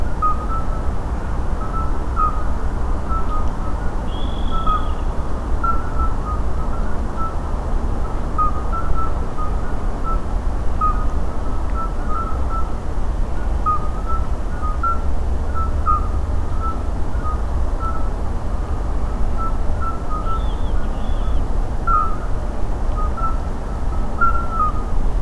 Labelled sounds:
Water Rail (Rallus aquaticus)
- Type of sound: nocturnal flight call
- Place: Arrondissement de Tulle (near Tulle), Corrèze, Nouvelle-Aquitaine, France
- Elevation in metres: 320
- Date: 2024-03-22 21:56
- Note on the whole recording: Enregistrement nocturne